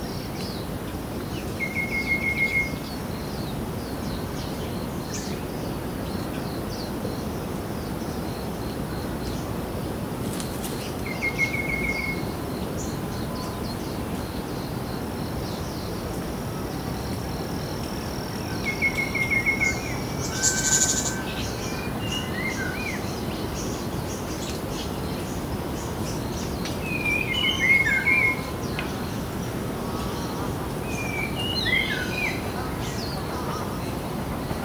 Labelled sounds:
Rufous-capped Babbler (Cyanoderma ruficeps)
- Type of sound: song
- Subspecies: praecognitum
- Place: Gushan District (near Kaohsiung City), Kaohsiung City, Taiwan
- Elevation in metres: 110
- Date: 2018-02-18 08:40